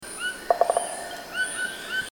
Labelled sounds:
Crimson-crested Woodpecker (Campephilus melanoleucos)
- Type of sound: display knock
- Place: Rio Caura south of Maripa, Bolivar, Venezuela
- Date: 2007-01-04 09:30